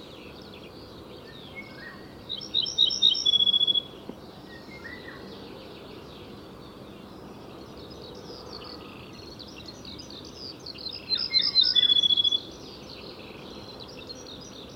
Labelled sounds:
Ortolan Bunting (Emberiza hortulana)
- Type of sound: song